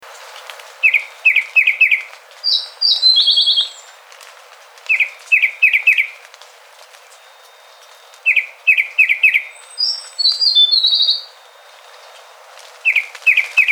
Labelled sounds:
Blyth's Shrike-babbler (Pteruthius aeralatus)
- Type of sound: song
- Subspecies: ricketti
- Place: Emei Feng summit, China
- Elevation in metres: 1500
- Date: 2019-05-19 08:20
- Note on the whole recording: Same as XC499497 & XC499498